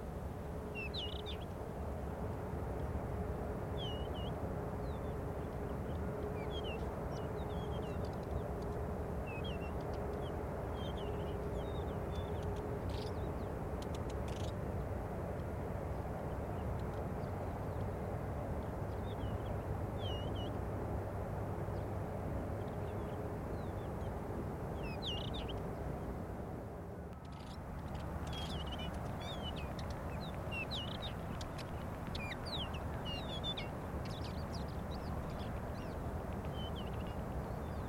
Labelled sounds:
Desert Wheatear (Oenanthe deserti)